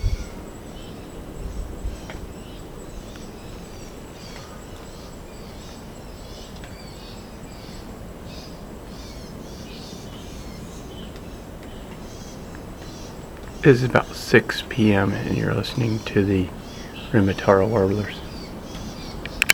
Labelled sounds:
Rimatara Reed Warbler (Acrocephalus rimitarae)